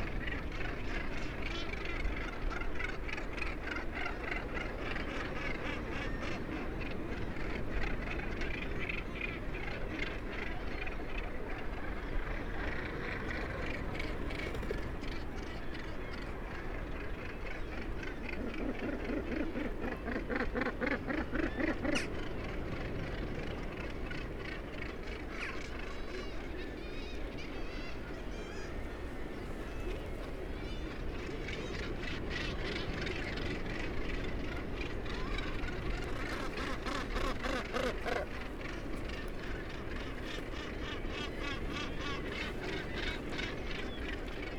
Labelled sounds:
Northern Gannet (Morus bassanus)